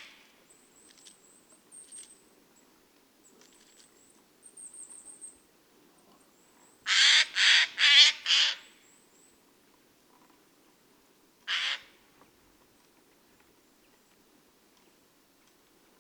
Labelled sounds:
Eurasian Jay (Garrulus glandarius)
- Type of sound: call